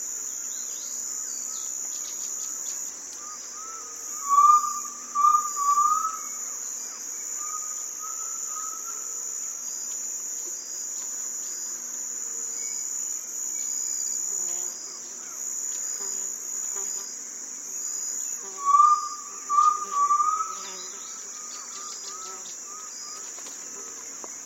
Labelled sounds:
Undulated Tinamou (Crypturellus undulatus)
- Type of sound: song